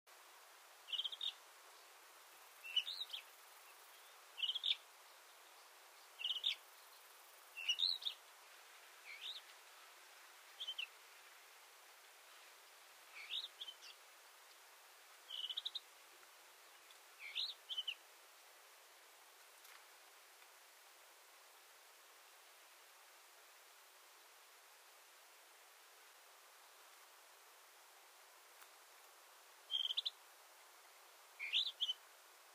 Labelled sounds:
Rufous-tailed Scrub Robin (Cercotrichas galactotes)
- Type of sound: song
- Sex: male
- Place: bollullos par del condado, huelva, andalucía, Spain
- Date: 2016-06-25
- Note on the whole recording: Parte 3 de 3. Sesión de canto del macho segundo grabado en la zona. posado en un pequeño naranjo cerca de un pozo. Grabado en una zona de secano donde se mezclan viñedos y olivares